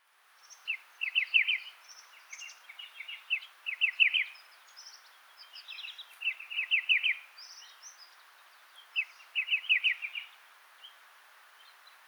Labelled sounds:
Blyth's Shrike-babbler (Pteruthius aeralatus)
- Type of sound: song
- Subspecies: ricketti
- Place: Phou Sam Soum, Xiangkhouang, Laos
- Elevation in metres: 2400
- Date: 2021-01-19 08:00